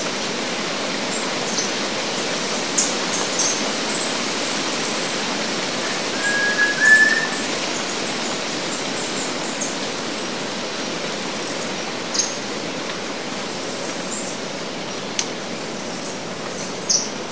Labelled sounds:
Chestnut-crowned Antpitta (Grallaria ruficapilla)
- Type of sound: song